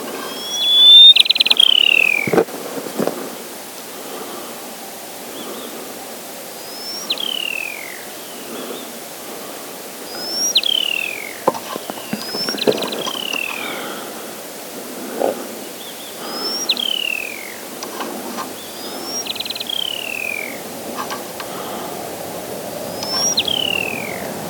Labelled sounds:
African Rock Pipit (Anthus crenatus)
- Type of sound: song
- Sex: male
- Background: but rest of recording)
- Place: Top of Lootsberg, Graaff-reinet, Eastern Cape, South Africa
- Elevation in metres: 1800
- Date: 2016-10-17 06:30